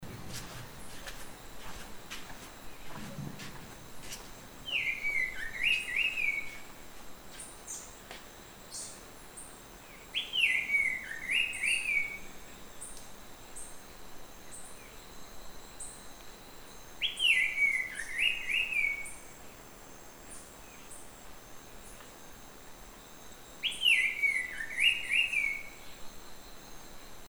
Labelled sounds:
Slate-colored Grosbeak (Saltator grossus)
- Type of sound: song
- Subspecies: saturatus
- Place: Altos del Torreón, Altos de Cerro Azul, Panama
- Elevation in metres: 800
- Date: 2016-12-11 15:30